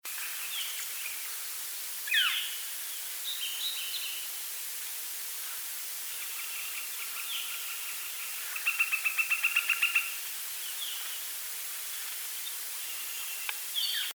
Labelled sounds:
Northern Flicker (Colaptes auratus)
- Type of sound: call, song
- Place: Rustler Park, Chiricahua Mountains, Cochise County, Arizona, United States
- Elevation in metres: 2600
- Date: 1990-07-09
- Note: Natural calls and song from multiple birds in ponderosa pine-fir forest